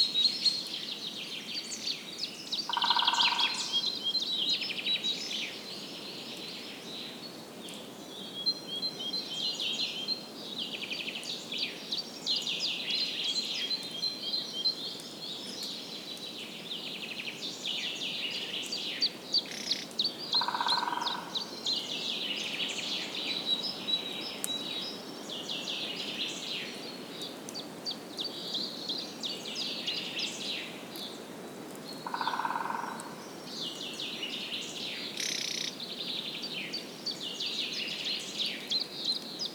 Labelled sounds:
Great Spotted Woodpecker (Dendrocopos major)
- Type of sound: drumming